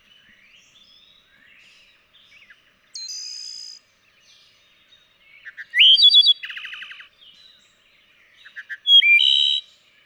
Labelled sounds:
Wood Thrush (Hylocichla mustelina)
- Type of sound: dawn song